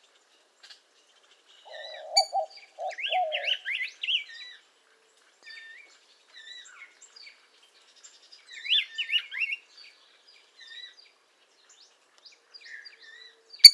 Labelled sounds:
Yellow Grosbeak (Pheucticus chrysopeplus)